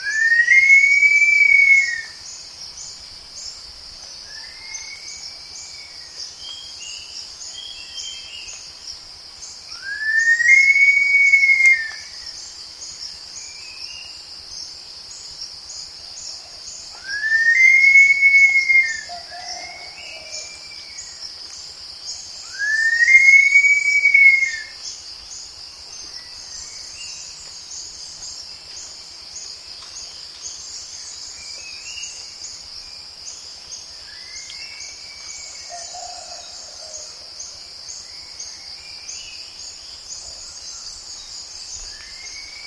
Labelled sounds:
Green-backed Kingfisher (Actenoides monachus)
- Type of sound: song